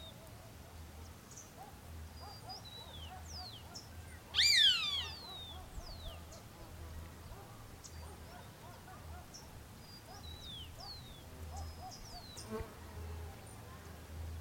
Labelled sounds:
Roadside Hawk (Rupornis magnirostris)
- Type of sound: call